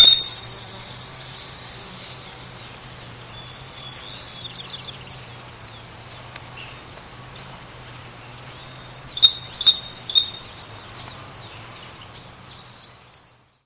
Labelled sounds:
Blacksmith Thrush (Turdus subalaris)
- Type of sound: song